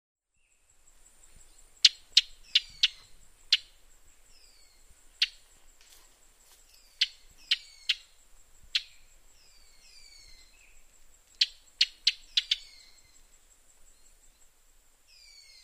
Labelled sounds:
Long-billed Bernieria (Bernieria madagascariensis)
- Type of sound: call
- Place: Ankarafantsika NP, Mahajanga, Madagascar
- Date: 2012-10-10 17:30